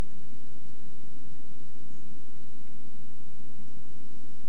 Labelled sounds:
Spotted Flycatcher (Muscicapa striata)
- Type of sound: nocturnal flight call
- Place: Carne, Wexford, County Wexford, Ireland
- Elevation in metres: 0
- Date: 2022-09-01 02:00